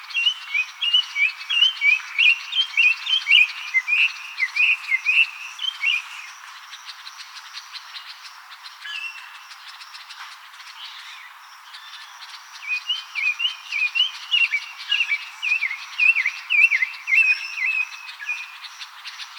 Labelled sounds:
African Thrush (Turdus pelios)
- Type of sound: song
- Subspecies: centralis
- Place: Makerere University, Kampala, Central Region, Uganda
- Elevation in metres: 1200
- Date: 2013-02-26 06:40